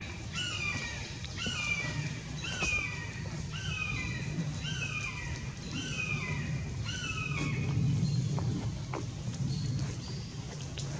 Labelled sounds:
Red-shouldered Hawk (Buteo lineatus)
- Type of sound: song
- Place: Millbury, Worcester, Massachusetts, United States
- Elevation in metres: 120
- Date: 2020-05-23 08:00
- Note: I believe this to be a Red-shouldered Hawk but did not see the bird. I had a Blue Jay doing an imitation of this bird about a mile away from where I heard this one yesterday. This sounds more like a Red-shouldered to me due to how loud it was as well as the descending note at the end. I apologize for the quality as I was walking down the hill while recording this with my camera as I wanted to see if I could spot the bird. Is there anyway to be able to distinguish the two? Tried to google it but there isn't any info. Thanks